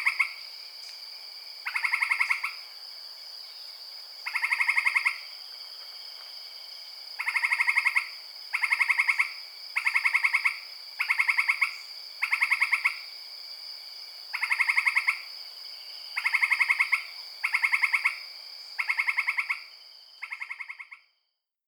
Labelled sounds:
White-crowned Tapaculo (Scytalopus atratus)
- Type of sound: song